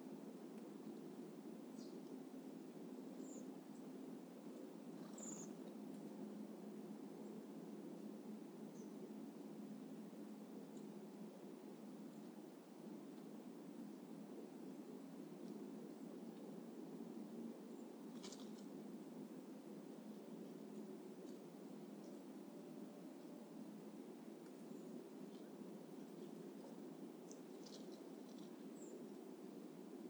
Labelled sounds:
Marsh Tit (Poecile palustris)
- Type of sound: call